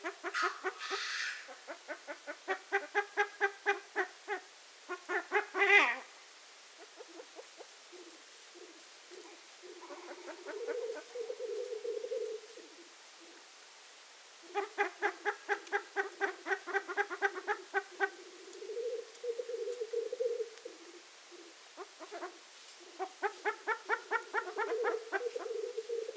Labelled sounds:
Black Grouse (Lyrurus tetrix)